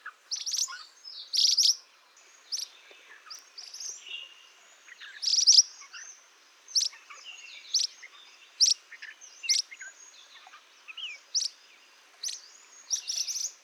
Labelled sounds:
Swinhoe's Minivet (Pericrocotus cantonensis)
- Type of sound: call
- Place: Pak Sha O, Sai Kung District, New Territories, Hong Kong, China
- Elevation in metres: 70
- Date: 2013-04-08 08:00